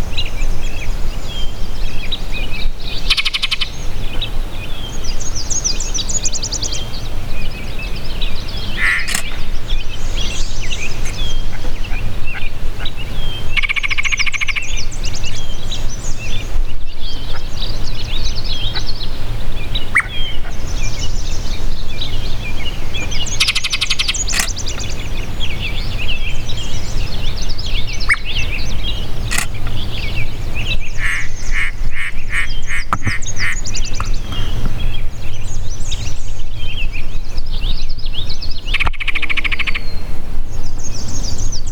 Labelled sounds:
Yellow-breasted Chat (Icteria virens)